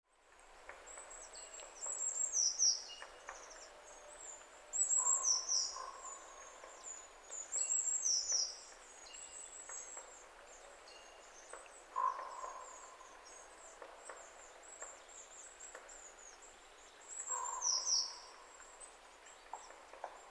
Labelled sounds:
Eurasian Blue Tit (Cyanistes caeruleus)
- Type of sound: call
- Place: Gmina Iłowo-Osada (near Iłowo-Osada), Działdowo County, Warmian-Masurian Voivodeship, Poland
- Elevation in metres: 150
- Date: 2016-02-28 10:00